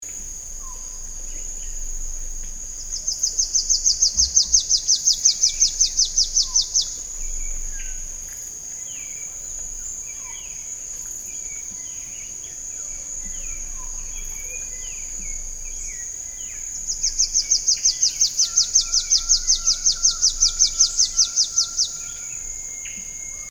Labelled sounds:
Black Sunbird (Leptocoma aspasia)
- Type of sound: song
- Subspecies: aspasia
- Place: Km14 Boystown Road, Kiunga, Western Province, Papua New Guinea
- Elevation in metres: 30
- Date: 2007-06-29 07:07
- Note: Same individual as in XC408778